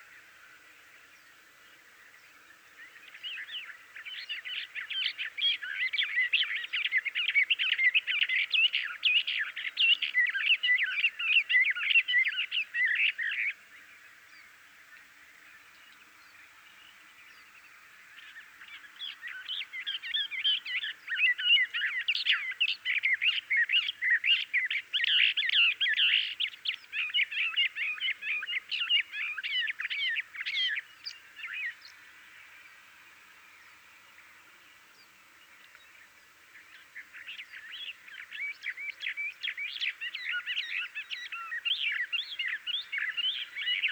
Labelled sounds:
Bendire's Thrasher (Toxostoma bendirei)
- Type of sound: song